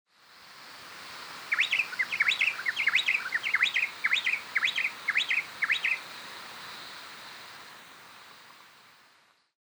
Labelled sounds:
Buff-breasted Wren (Cantorchilus leucotis)
- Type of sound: Song
- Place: Fazenda das Araras, Ruta Transpantaneira, Pocone, Mato Grosso, Brazil
- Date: 1992-02-17
- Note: I didn`t see the bird. 99%